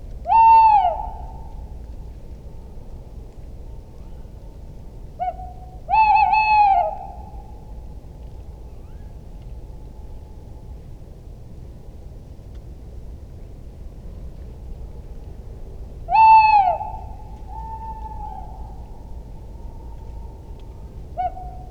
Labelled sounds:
Tawny Owl (Strix aluco)
- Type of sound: song